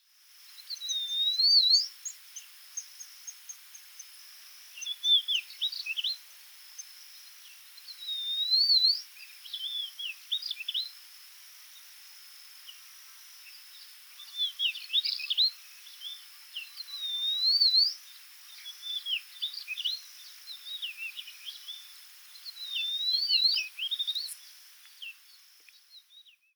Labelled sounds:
Aberrant Bush Warbler (Horornis flavolivaceus)
- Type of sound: song
- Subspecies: oblitus
- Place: Phou Kao Lak - Kasi Viewpoint Area, Vientiane Province, Laos
- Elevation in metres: 1900
- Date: 2023-04-16 12:45
- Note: Singing in dense grasses and low bushes, seen briefly after it came to inspect following playback of its own song; assumed to be resident ssp. rather than migrant from further N